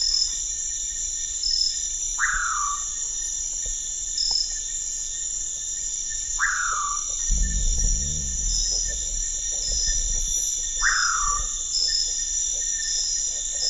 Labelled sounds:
Ocellated Poorwill (Nyctiphrynus ocellatus)
- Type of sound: song